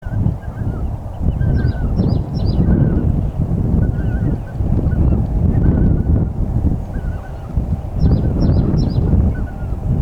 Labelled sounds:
Greater White-fronted Goose (Anser albifrons)
- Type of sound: flight call
- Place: Noyabrsk, Gorod Noyabr'sk, Yamalo-Nenetskiy, Russian Federation
- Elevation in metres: 90
- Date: 2018-05-31 07:30